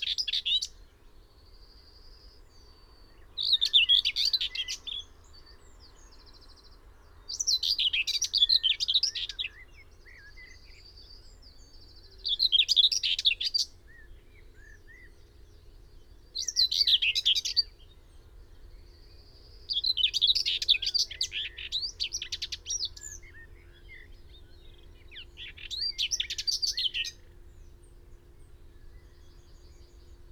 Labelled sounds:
Common Whitethroat (Curruca communis)
- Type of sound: song